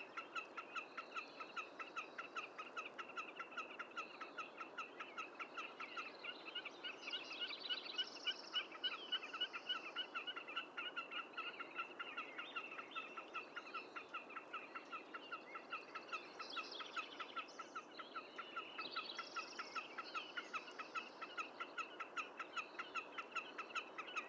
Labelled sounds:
Wilson's Snipe (Gallinago delicata)
- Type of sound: song